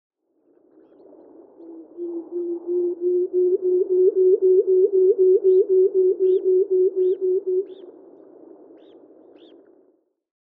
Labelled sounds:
Pectoral Sandpiper (Calidris melanotos)
- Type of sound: song
- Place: Barrow, North Slope, Alaska, United States
- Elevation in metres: 0
- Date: 2016-06-11 13:00
- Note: Booming